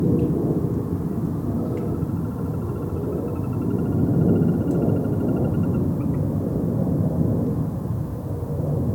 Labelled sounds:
Common Moorhen (Gallinula chloropus)
- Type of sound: alarm call, call, flight call, deviant night call
- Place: Arnhem, Arnhem, Gelderland, Netherlands
- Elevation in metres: 10
- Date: 2015-10-01 03:30